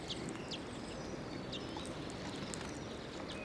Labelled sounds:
Lesser Redpoll (Acanthis cabaret)
- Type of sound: flight call
- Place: Marly-le-Roi, Yvelines, Île-de-France, France
- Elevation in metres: 130
- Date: 2018-03-17 09:00